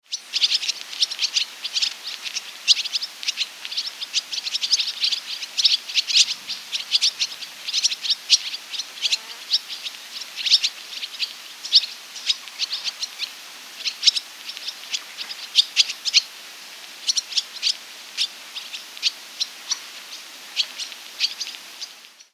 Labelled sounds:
Barn Swallow (Hirundo rustica)
- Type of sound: flight call
- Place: Bushwillow Estate, Vaalkop Dam Nature Reserve, near Beestekraal, North West, South Africa
- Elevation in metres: 1000
- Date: 2015-12-23 11:00
- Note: A massive flock of swallows (probably 3000+) milling low over the woodlands and gorging themselves on midges and other tiny insects. The cracking sound audible here is not static, but the snapping of hundreds of swallows' bills